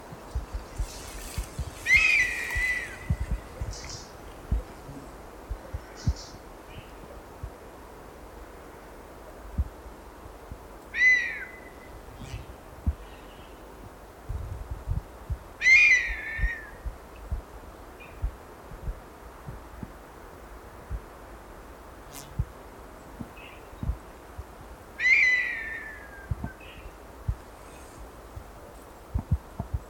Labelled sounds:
European Honey Buzzard (Pernis apivorus)
- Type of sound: alarm call
- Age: adult
- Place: Great Britain, North Yorkshire, England, United Kingdom
- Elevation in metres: 240
- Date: 2020-07-29 11:00
- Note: Presumed alarm call of one of the adult birds close to nest site in North Yorkshire forest